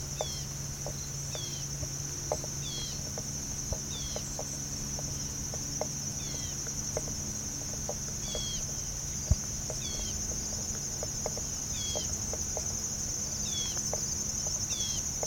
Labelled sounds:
Grey Catbird (Dumetella carolinensis)
- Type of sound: begging call
- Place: Sandy Hook, Monmouth Co., NJ, United States
- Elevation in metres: 0
- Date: 2020-09-25 08:00